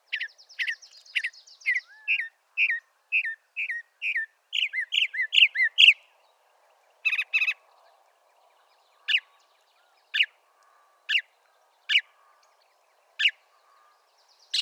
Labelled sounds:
Northern Mockingbird (Mimus polyglottos)